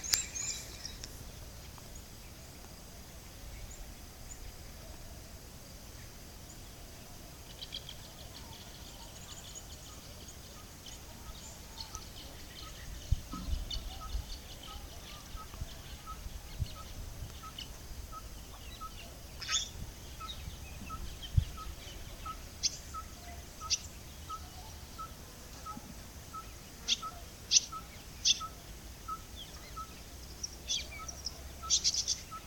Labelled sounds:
Ethiopian Swallow (Hirundo aethiopica)